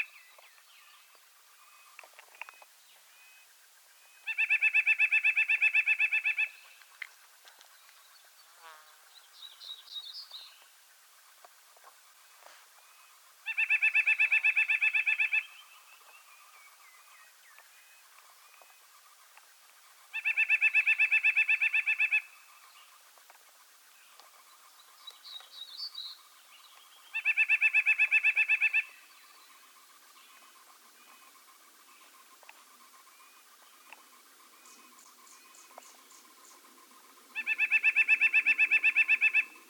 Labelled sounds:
White-breasted Nuthatch (Sitta carolinensis)
- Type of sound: call